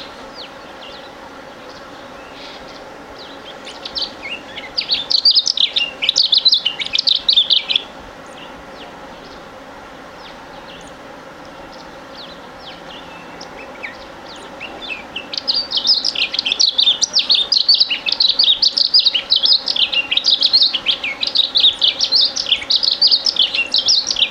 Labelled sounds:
Orange River White-eye (Zosterops pallidus)
- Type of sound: song